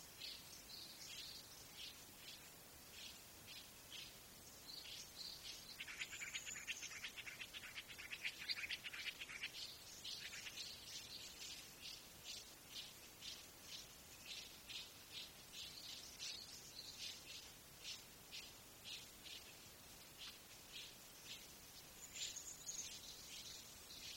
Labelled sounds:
Sumatran Wren-Babbler (Napothera albostriata)